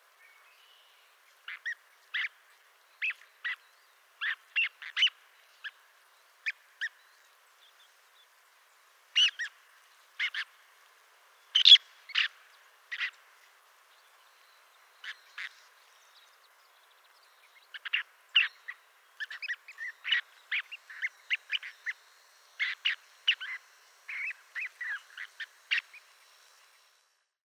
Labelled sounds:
Dunlin (Calidris alpina)
- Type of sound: call